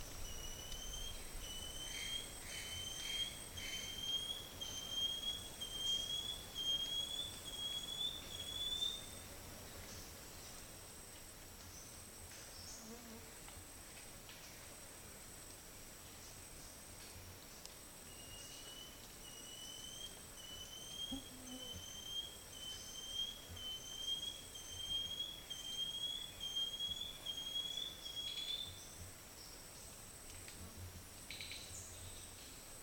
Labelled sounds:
Banded Antbird (Dichrozona cincta)